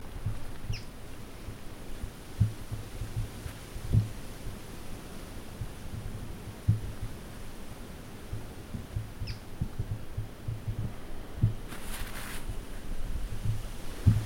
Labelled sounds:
Ash-colored Tapaculo (Myornis senilis)
- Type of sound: call
- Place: Cerro Acanama, near radio towers. San Lucas, Loja, Loja, Ecuador
- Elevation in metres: 3200
- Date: 2020-01-26 16:13
- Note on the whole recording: Several distant calls recorded while waiting inside dense vegetation next to track. With one call of Mouse-colored Thistle-tail (same as XC543011). With Marcelo Quipo who can be heard whispering